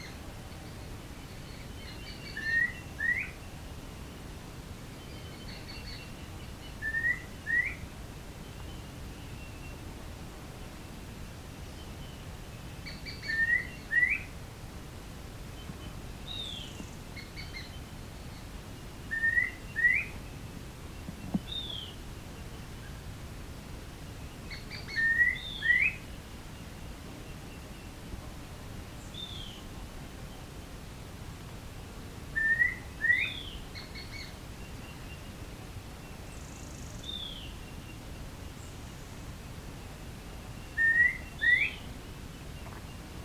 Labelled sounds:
Santa Marta Antpitta (Grallaria bangsi)
- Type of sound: song
- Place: San Lorenzo road, Santa Marta mountains, Magdalena, Colombia
- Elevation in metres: 2200
- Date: 2016-04-04 07:00